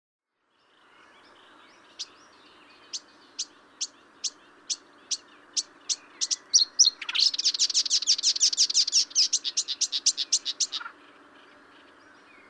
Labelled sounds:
Marsh Warbler (Acrocephalus palustris)
- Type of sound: song
- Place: Réserve Naturelle Du Haut Geer (near Geer), Liège, Wallonie, Belgium
- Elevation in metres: 130
- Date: 2019-06-01 06:55